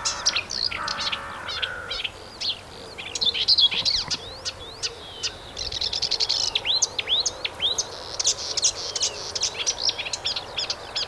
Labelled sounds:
Marsh Warbler (Acrocephalus palustris)
- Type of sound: song